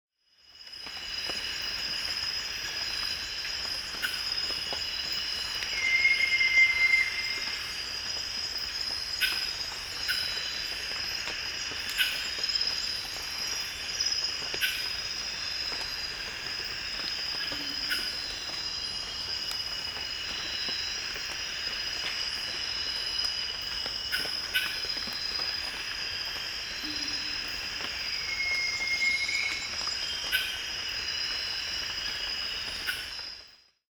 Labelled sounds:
Greater Sooty Owl (Tyto tenebricosa)
- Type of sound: song
- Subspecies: arfaki
- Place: near Malagufuk, Klasow Valley, Sorong, Papua Barat, Indonesia
- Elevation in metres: 100
- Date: 2019-08-18 05:30